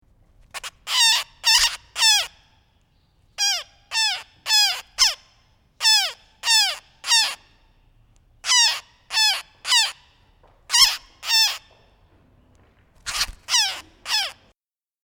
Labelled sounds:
Grey-breasted Woodpecker (Melanerpes hypopolius)
- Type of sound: alarm call
- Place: MEX, Oax, oaxaca Jardin Botanico, Mexico
- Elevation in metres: 1650
- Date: 2010-11-28
- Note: in hand